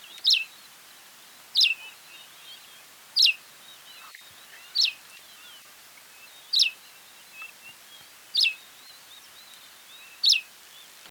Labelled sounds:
Kenya Sparrow (Passer rufocinctus)
- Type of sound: call